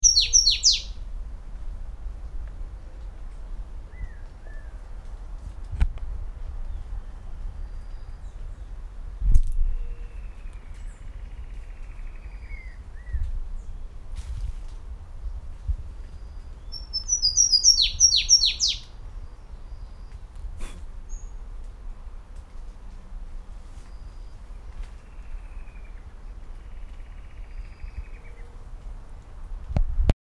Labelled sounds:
Flavescent Warbler (Myiothlypis flaveola)
- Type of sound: call
- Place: Israelândia, Israelândia, Goiás, Brazil
- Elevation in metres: 420
- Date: 2017-03-02 08:14
- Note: In semideciduous forest atop Pesque-Pague Pirarucu with Danilo Sousa